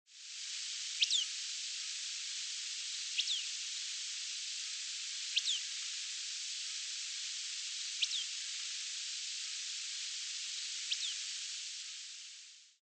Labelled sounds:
Spot-billed Ground Tyrant (Muscisaxicola maculirostris)
- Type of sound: song
- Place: Villa de Leyva, Boyaca, Colombia
- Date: 2000-07-22